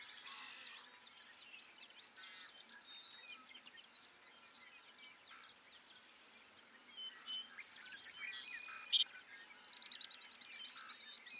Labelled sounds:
Savannah Sparrow (Passerculus sandwichensis)
- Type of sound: song